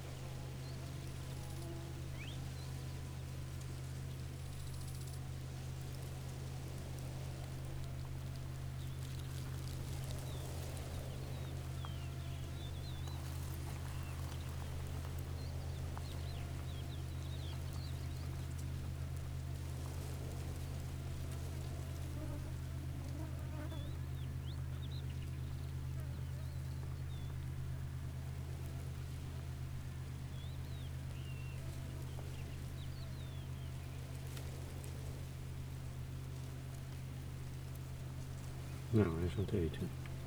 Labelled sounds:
Aegean Match Grasshopper (Ochrilidia pruinosa)
- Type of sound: calling song